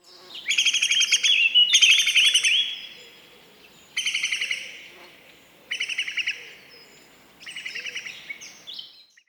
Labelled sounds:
Iberian Green Woodpecker (Picus sharpei)
- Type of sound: flight call
- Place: Sierra de las Nieves (near Ojén), Málaga, Andalusia, Spain
- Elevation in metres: 850
- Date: 2014-06-11 07:30